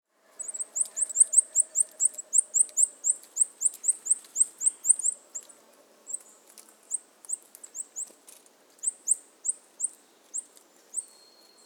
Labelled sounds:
Scrubtit (Acanthornis magna)
- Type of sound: call
- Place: Nietta, Central Coast Council, Tasmania, Australia
- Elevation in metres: 500
- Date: 2020-11-24 08:00